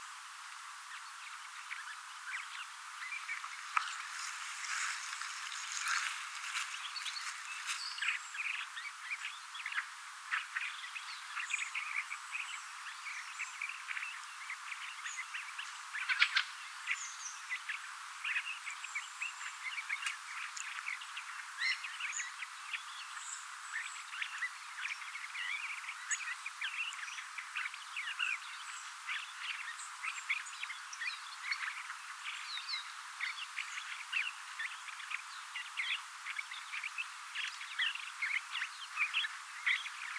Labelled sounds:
Fieldfare (Turdus pilaris)